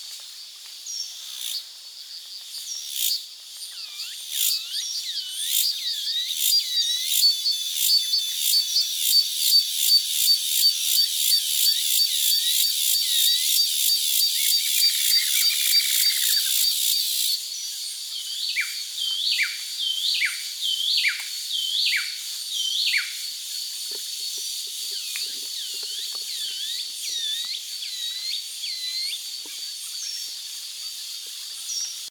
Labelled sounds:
Band-tailed Antwren (Myrmotherula urosticta)